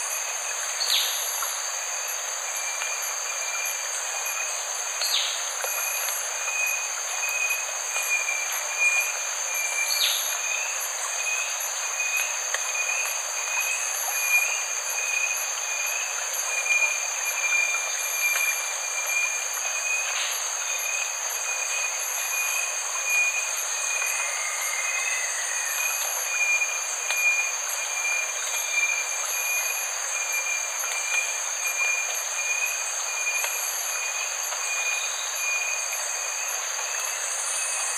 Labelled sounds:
Rondonia Bushbird (Clytoctantes atrogularis)
- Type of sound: song